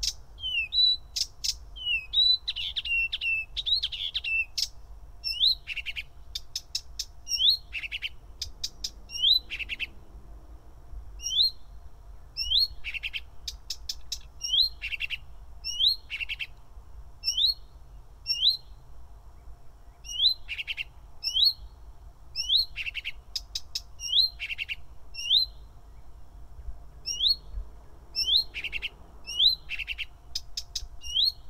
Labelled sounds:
Blyth's Reed Warbler (Acrocephalus dumetorum)